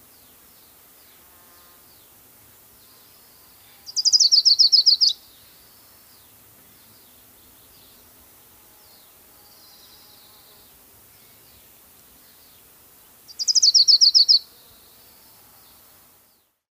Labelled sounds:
Orange-crowned Warbler (Leiothlypis celata)
- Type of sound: song